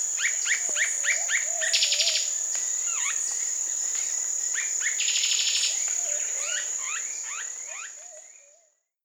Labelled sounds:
Bluish-slate Antshrike (Thamnomanes schistogynus)
- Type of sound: call
- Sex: female
- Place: Reserva Natural Palmarí, Rio Javarí, AM, Brazil
- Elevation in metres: 80
- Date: 2018-09-16 09:00